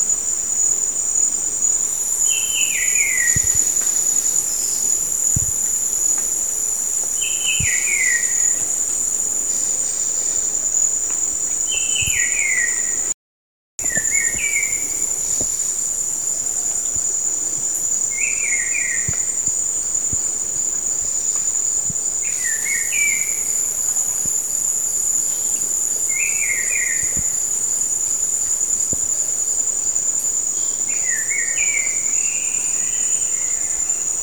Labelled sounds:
Slate-colored Grosbeak (Saltator grossus)
- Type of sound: song